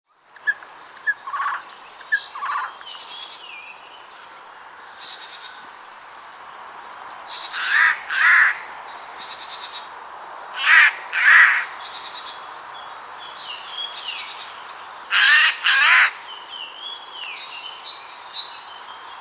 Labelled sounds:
Eurasian Jay (Garrulus glandarius)
- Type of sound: song
- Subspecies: glandarius
- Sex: male
- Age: adult
- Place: Złotoryja (near Kopacz), Powiat złotoryjski, Dolnośląskie, Poland
- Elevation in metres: 180
- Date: 2022-04-16 16:00